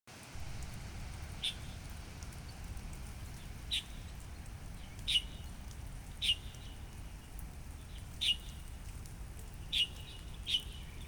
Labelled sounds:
Light-vented Bulbul (Pycnonotus sinensis)
- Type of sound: call
- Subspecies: sinensis
- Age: adult
- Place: Shanghai, Shang Hai Shi, China
- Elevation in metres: 0
- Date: 2022-05-24 11:28